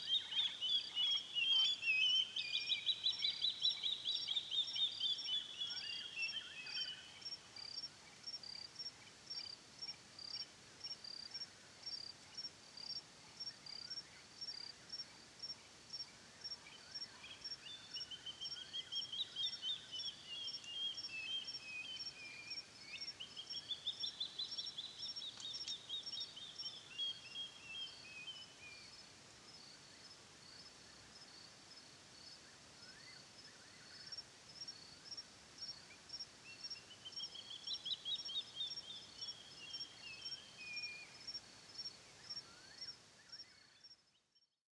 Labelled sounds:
Water Thick-knee (Burhinus vermiculatus)